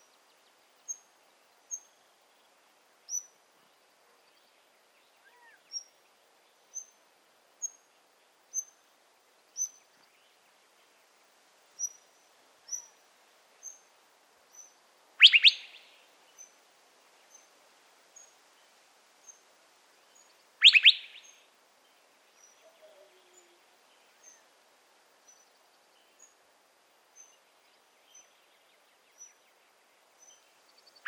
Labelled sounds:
Curve-billed Thrasher (Toxostoma curvirostre)
- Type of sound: call